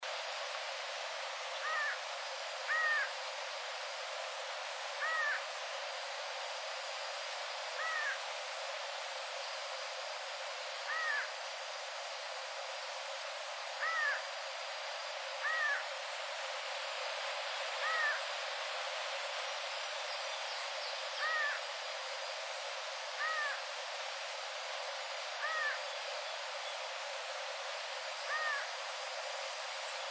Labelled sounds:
Variable Antshrike (Thamnophilus caerulescens)
- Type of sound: call
- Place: RPPN Brejo, Saloá, Pernambuco, Brazil
- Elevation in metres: 900
- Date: 2009-11-01 06:30